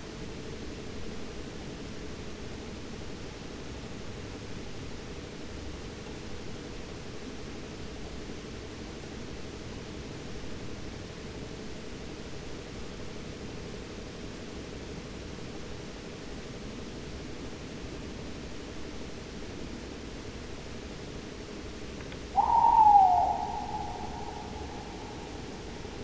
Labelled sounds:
Tawny Owl (Strix aluco)
- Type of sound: song